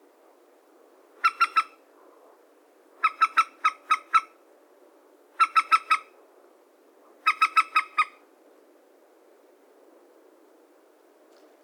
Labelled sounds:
Common Moorhen (Gallinula chloropus)
- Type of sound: call
- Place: Pasenow, Mecklenburg-Strelitz., Germany
- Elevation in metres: 60
- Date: 2011-06-29 01:30
- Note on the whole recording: Calls can be mistaken with other species like Coot or even Water rail